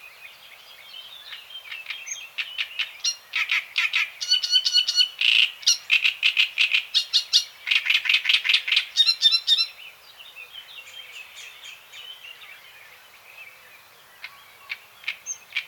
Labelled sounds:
Great Reed Warbler (Acrocephalus arundinaceus)
- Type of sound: song